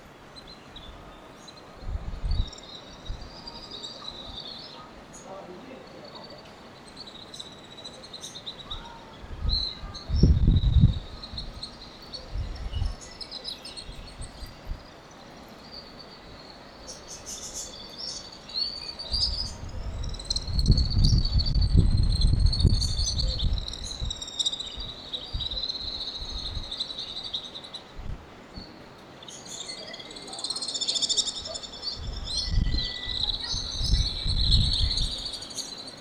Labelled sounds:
Alpine Swift (Tachymarptis melba)
- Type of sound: flight call